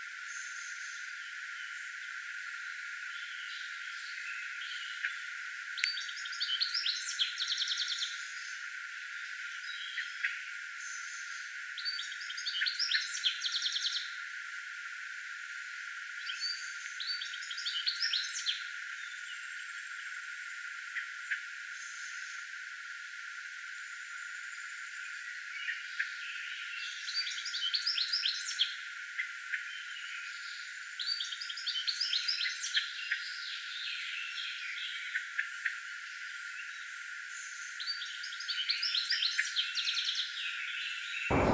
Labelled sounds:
European Goldfinch (Carduelis carduelis)
- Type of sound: song